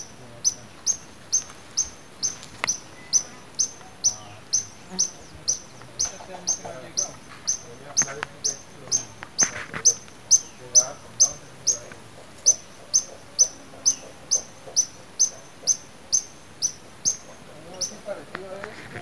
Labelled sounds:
Spotted Tody-Flycatcher (Todirostrum maculatum)
- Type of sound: song